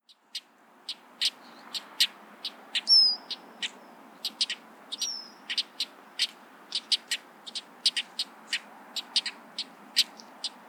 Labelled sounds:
Brewer's Blackbird (Euphagus cyanocephalus)
- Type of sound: call
- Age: adult
- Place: Templeton, San Luis Obispo County, California, United States
- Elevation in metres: 260
- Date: 2022-05-25 19:55
- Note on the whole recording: (Röde Video Mic ME, iPhone 11 Voice Record Pro, 96 kHz, 24 bit rate)